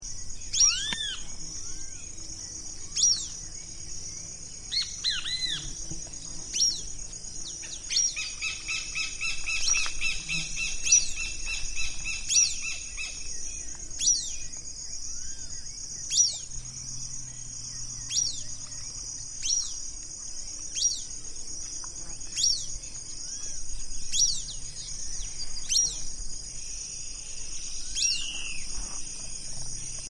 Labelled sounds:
Social Flycatcher (Myiozetetes similis)
- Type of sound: call
- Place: Reserva Ecológica de Guapi Açu (REGUA), RJ, Brazil
- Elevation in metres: 30
- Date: 2011-11-14 17:58
- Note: Loud calls from a close bird in the wetland. Recorded from the footpath near the wetland ponds